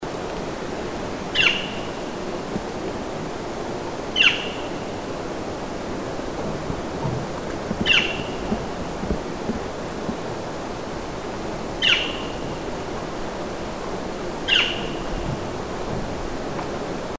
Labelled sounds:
Northern Flicker (Colaptes auratus)
- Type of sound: call
- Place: British Columbia: Galley Bay, Desolation Sound, Canada
- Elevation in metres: 10
- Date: 2019-08-20 15:23